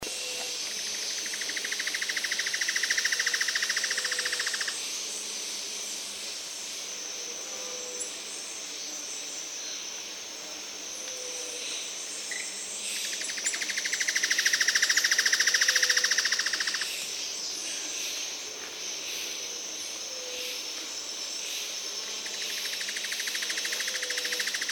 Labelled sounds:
Alagoas Foliage-gleaner (Philydor novaesi)
- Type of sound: rattle
- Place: RPPN Frei Caneca, Jaqueira, Pernambuco, Brazil
- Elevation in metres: 400
- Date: 2004-03-23 08:18
- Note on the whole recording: montane forest - in canopy